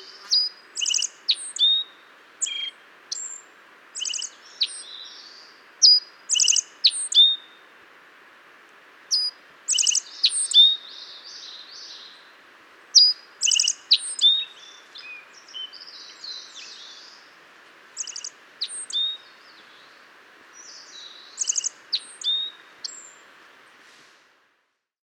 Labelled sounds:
Black-faced Bunting (Emberiza spodocephala)
- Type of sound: song